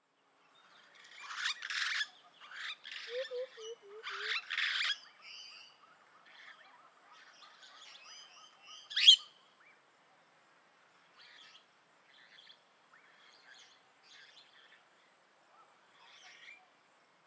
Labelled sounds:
Long-tailed Glossy Starling (Lamprotornis caudatus)
- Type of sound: alarm call, call
- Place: Station de recherche de SOTUBA, Bamako, Mali
- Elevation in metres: 320
- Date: 2019-06-16 17:45
- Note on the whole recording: A few adults and one juv